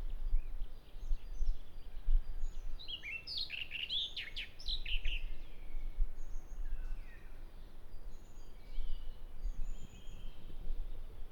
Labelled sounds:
Barred Warbler (Curruca nisoria)
- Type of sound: song